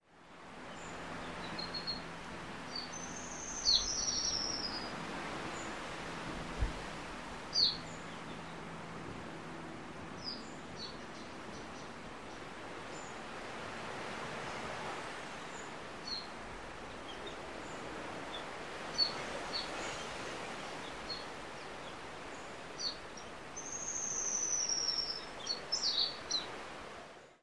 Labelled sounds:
Dot-winged Antwren (Microrhopias quixensis)
- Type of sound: call
- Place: Bahía Drake, Provincia de Puntarenas, Costa Rica
- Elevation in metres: 20
- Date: 2020-01-19 06:30